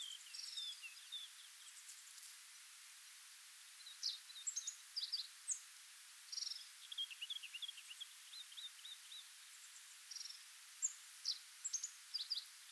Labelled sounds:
Red-fronted Serin (Serinus pusillus)
- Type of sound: call